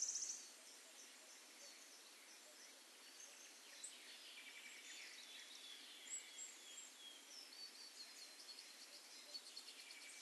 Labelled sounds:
Greater Spotted Eagle (Clanga clanga)
- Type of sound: call